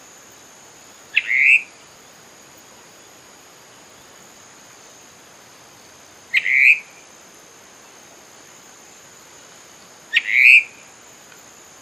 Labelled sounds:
Chalk-browed Mockingbird (Mimus saturninus)
- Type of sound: song
- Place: Araguaína, State of Tocantins Campus UFT, Brazil
- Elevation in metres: 260
- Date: 2019-07-19 8:52